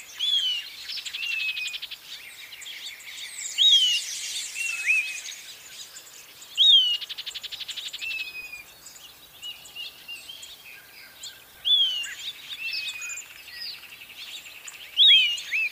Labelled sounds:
Say's Phoebe (Sayornis saya)